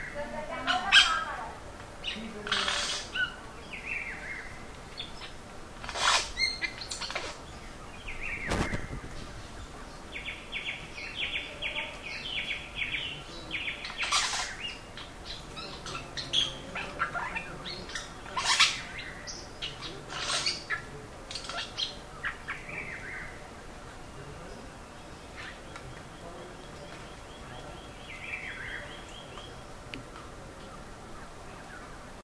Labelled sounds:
Yellow-rumped Cacique (Cacicus cela)
- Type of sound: song